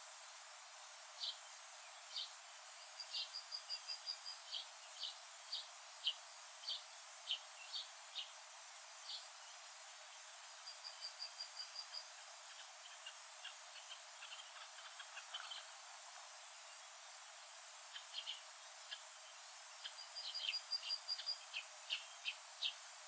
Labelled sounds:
Eurasian Tree Sparrow (Passer montanus)